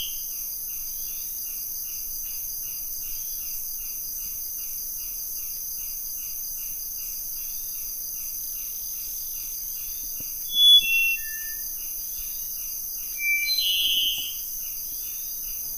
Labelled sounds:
Varied Solitaire (Myadestes coloratus)
- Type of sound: song